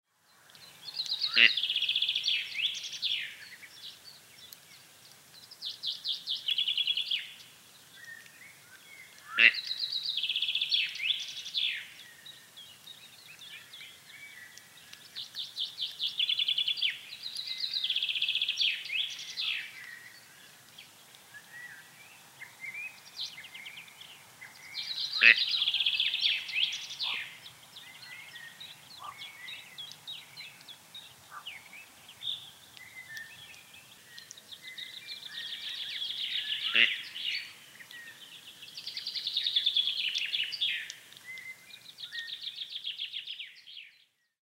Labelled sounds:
Gadwall (Mareca strepera)
- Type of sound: call
- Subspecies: strepera
- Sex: male
- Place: Lümanda vald, Saaremaa, Estonia
- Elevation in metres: 0
- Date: 2017-05-08 09:42
- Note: patrolling male. Recorded from webcam Beaver (Kobras), Lümanda vald, Saaremaa, Estonia